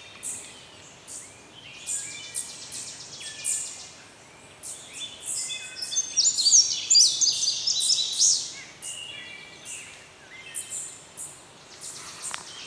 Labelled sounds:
Indigo Bunting (Passerina cyanea)
- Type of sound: song